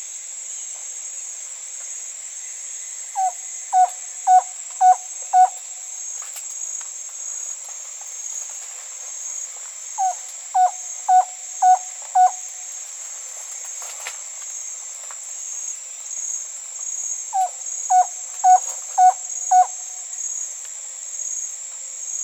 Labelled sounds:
White-lored Antpitta (Hylopezus fulviventris)
- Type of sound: song